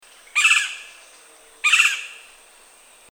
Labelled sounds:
Black-cheeked Woodpecker (Melanerpes pucherani)
- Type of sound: song
- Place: 4 km southwest of La Joya de Santa María, Oaxaca, Mexico
- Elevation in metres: 190
- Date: 2015-04-01 17:34
- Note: Same bird as XC351144, XC351145